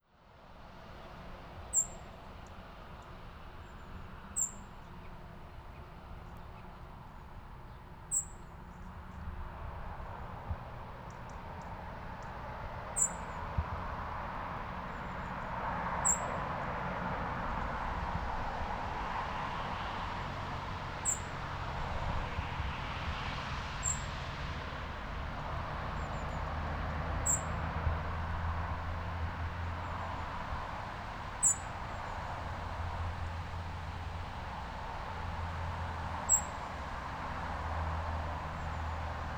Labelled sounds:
European Robin (Erithacus rubecula)
- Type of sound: call
- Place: Gemeinde Meiningen (near Meiningen), Feldkirch, Vorarlberg, Austria
- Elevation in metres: 420
- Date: 2022-11-19 09:30
- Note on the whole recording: ZOOM H4n Pro + Rode NTG1 not edited, just fade in - fade out bird not seen